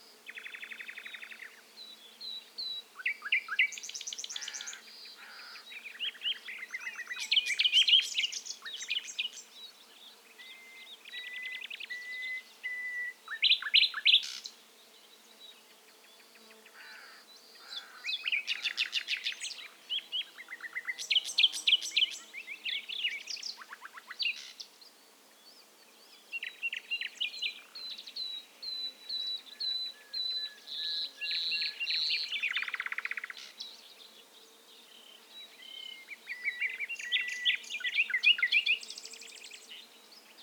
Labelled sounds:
Common Nightingale (Luscinia megarhynchos)
- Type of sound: song